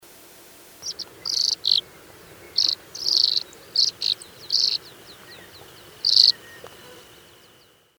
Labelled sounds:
White-rumped Swallow (Tachycineta leucorrhoa)
- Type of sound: Song
- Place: Parque Nacional Serra da Canastra, São Roque de Minas, MG, Brazil
- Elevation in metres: 1350
- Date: 2002-10-30 12:51
- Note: Grassland with scattered bushes. Natural song of a bird perched on an anthill where it had its nest. It then flew off and joined two others